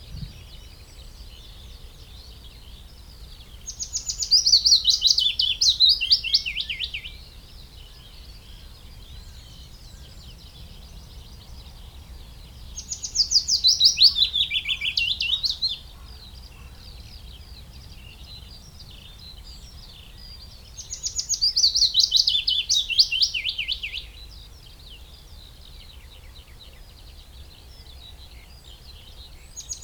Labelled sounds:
Willow Warbler (Phylloscopus trochilus)
- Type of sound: song